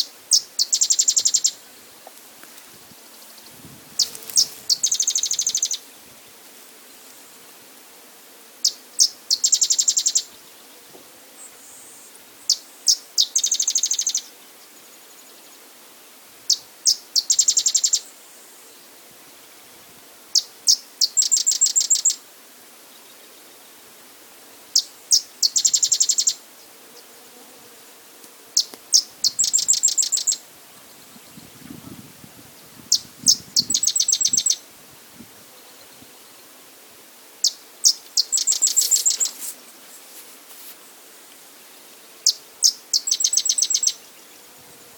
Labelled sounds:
Grass Wren (Cistothorus platensis)
- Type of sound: song